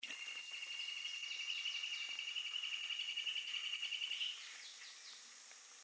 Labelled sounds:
Jungle Bush Quail (Perdicula asiatica)
- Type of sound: ?, call, song
- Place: Uguem VP (near Nagvem), South Goa, Goa, India
- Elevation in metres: 80
- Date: 2017-07-30 10:40